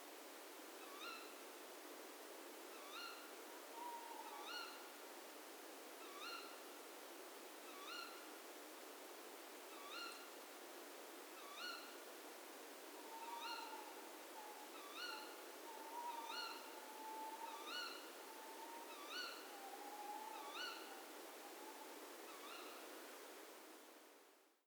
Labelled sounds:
Tawny Owl (Strix aluco)